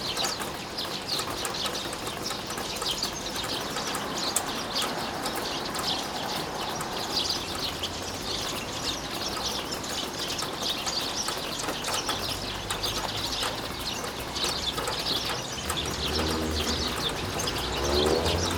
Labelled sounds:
Eurasian Tree Sparrow (Passer montanus)
- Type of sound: choral chirping